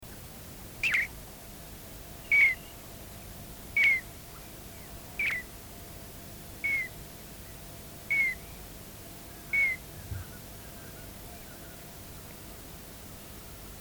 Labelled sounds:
Collared Crescentchest (Melanopareia torquata)
- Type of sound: song
- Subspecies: rufescens
- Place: Parque Nacional Mbaracayu, Lagunita, Paraguay
- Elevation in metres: 220
- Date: 1995-09-15